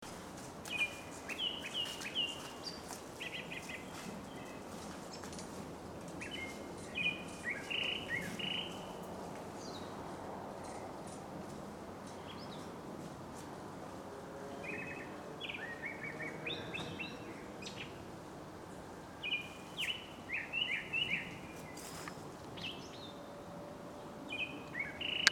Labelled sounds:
Black Thrush (Turdus infuscatus)
- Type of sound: song
- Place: Reserva Biol. Cerro Uyuca, Francisco Morazán, Honduras
- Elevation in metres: 1800
- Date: 2017-05-13 16:00